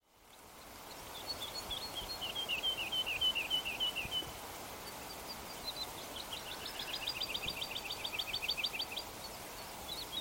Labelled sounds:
Woodlark (Lullula arborea)
- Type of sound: song
- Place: Mölndal, Gothenburg Municipality, Västra Götaland County, Sweden
- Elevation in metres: 100
- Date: 2024-03-19 07:00
- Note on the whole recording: high-pass filter 1500 Hz 6 dB noise reduction